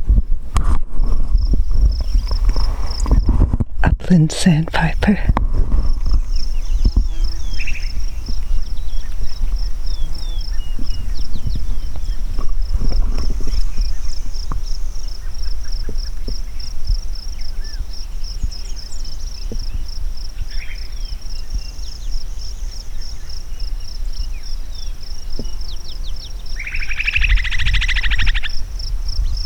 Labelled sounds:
Upland Sandpiper (Bartramia longicauda)